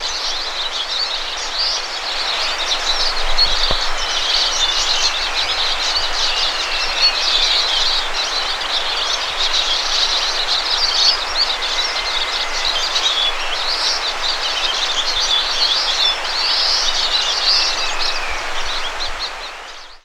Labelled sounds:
Tibetan Serin (Spinus thibetanus)
- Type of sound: call
- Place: Fakim, Kiphire, Nagaland, India
- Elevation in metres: 1700
- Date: 2015-04-13 08:00
- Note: New species to the South Assam (Naga) Hills